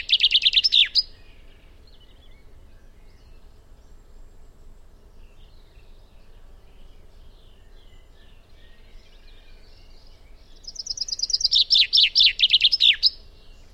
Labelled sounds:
Common Chaffinch (Fringilla coelebs)